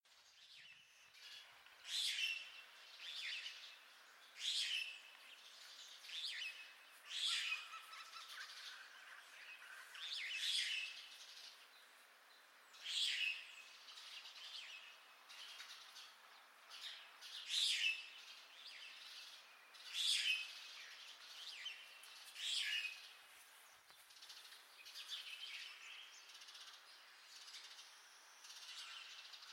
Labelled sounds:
Long-tailed Glossy Starling (Lamprotornis caudatus)
- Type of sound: call
- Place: Almadies, Ngor, Dakar, Senegal
- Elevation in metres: 10
- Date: 2015-04-26 09:30
- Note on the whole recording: Two birds calling while sitting on the roof of our house